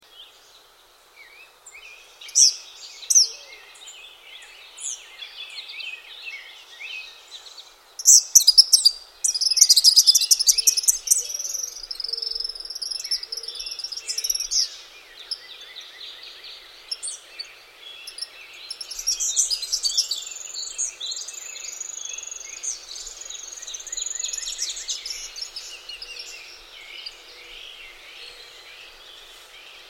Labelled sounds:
Eastern Kingbird (Tyrannus tyrannus)
- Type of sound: call
- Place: Providence, Providence, Rhode Island, United States
- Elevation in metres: 20
- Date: 2012-05-20 05:20